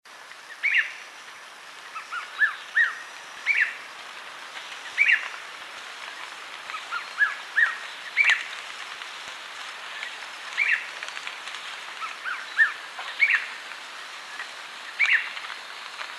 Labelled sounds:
Greyish Mourner (Rhytipterna simplex)
- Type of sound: dawn song
- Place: Estação Ecológica de Murici, Murici, Alagoas, Brazil
- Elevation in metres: 600
- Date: 2017-10-29 4:30
- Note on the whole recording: DCB 739-10B